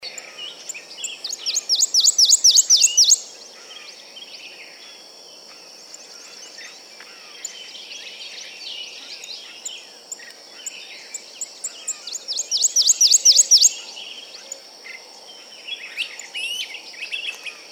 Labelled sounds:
Prothonotary Warbler (Protonotaria citrea)
- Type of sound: song
- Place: Sherbourne NWR, Whiskey Bay Rd, Iberville Par., LA, United States
- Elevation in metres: 10
- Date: 2013-06-04 06:30
- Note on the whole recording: Natural song from a male perched about 5m up on power line over road at edge of sycamore-oak-poplar dominated bottomland forest. At end it flew